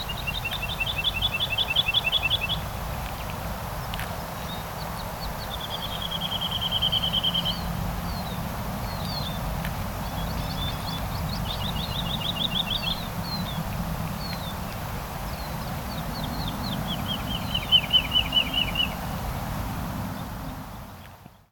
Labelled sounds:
Woodlark (Lullula arborea)
- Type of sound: song